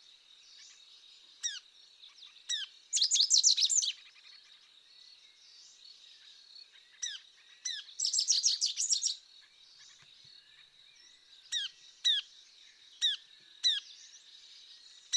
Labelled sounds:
Rufous-crowned Sparrow (Aimophila ruficeps)
- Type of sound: song